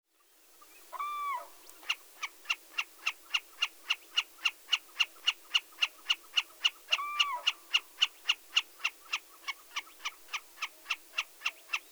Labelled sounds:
Common Snipe (Gallinago gallinago)
- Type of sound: song
- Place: Hornborgasjön, Västra Götalands län, Sweden
- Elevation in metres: 120
- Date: 1972-05-23 00:00